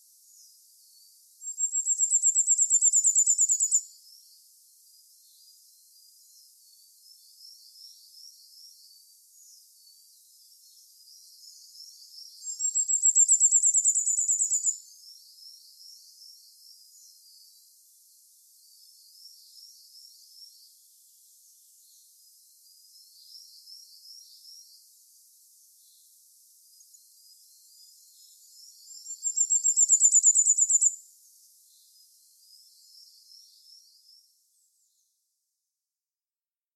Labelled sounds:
Common Firecrest (Regulus ignicapilla)
- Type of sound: song